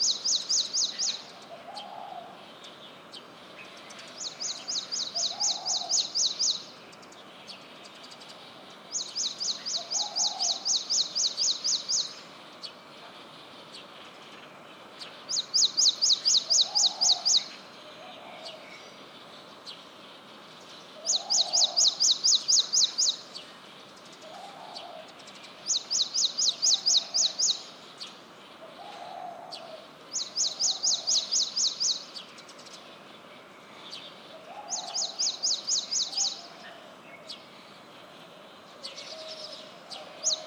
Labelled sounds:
Japanese Tit (Parus minor)
- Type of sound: song